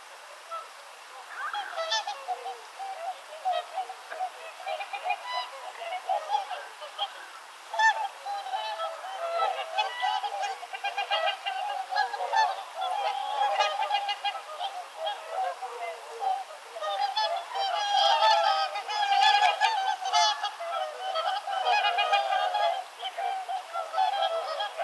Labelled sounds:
Whooper Swan (Cygnus cygnus)